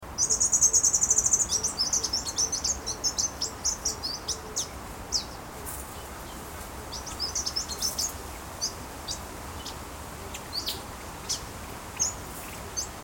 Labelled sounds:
Pin-tailed Whydah (Vidua macroura)
- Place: Intaka Island (Century City), Milnerton, Western Cape, South Africa
- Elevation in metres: 20
- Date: 2021-01-11 06:20